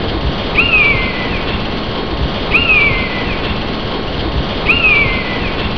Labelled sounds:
Mountain Buzzard (Buteo oreophilus)
- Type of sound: call
- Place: Ukami Forest, Udzungwa Mts, Iringa Region, Tanzania
- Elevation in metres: 1320
- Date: 2003-02-04
- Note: Should be split from the southern Africa taxon. Very noise recording - possible a battery problem and heavy wind. Repeated three times. High and low pass filter used